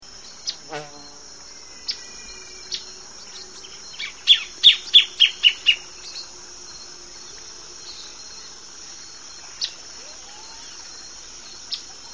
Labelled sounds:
Greater Thornbird (Phacellodomus ruber)
- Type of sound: call, song
- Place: Buena Vista, Santa Cruz, Bolivia
- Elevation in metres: 325
- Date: 1994-12-09 6:30
- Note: The second part is after playback